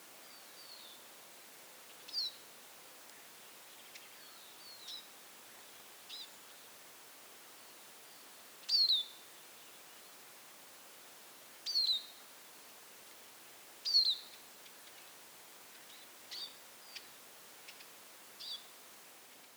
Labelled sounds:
Eurasian Siskin (Spinus spinus)